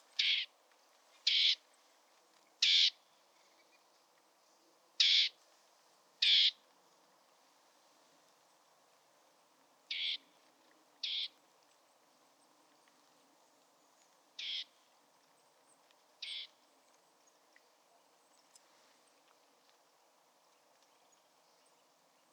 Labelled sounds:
Dartford Warbler (Curruca undata)
- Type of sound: alarm call, call
- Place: Poigny-la-Forêt, Yvelines, Île-de-France, France
- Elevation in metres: 170
- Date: 2021-01-09 09:00